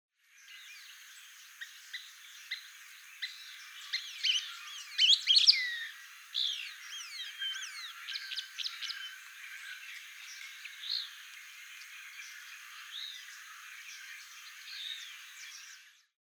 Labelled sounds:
Couch's Kingbird (Tyrannus couchii)
- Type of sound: call
- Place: Santa Ana National Wildlife Refuge, Texas, United States
- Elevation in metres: 30
- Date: 2012-04-12 07:23